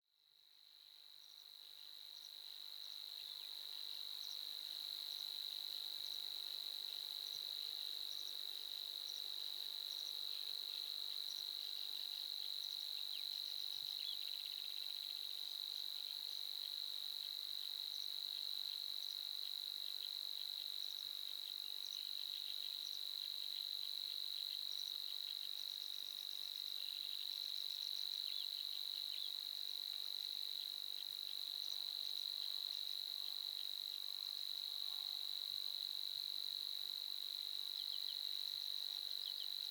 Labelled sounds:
Savi's Warbler (Locustella luscinioides)
- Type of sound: song
- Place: Klepp, Rogaland, Norway
- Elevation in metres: 30
- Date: 2021-06-09 00:00